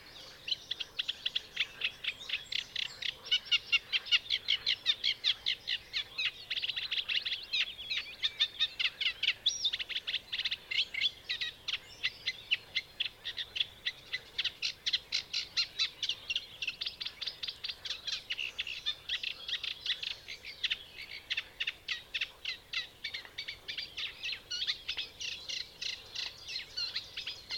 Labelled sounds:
Eurasian Reed Warbler (Acrocephalus scirpaceus)
- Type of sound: song
- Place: Hensies, Hainaut, Wallonie, Belgium
- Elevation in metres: 10
- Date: 2020-05-09 10:00